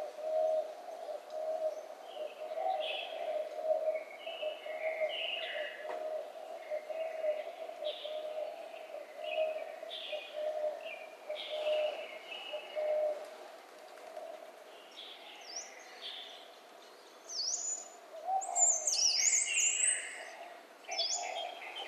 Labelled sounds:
Yellow-browed Warbler (Phylloscopus inornatus)